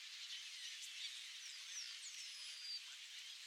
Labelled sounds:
Yellow-hooded Blackbird (Chrysomus icterocephalus)
- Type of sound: song
- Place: Pantanos de Villa playa, Lima, Peru
- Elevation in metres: 2
- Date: 2017-01-21 12:00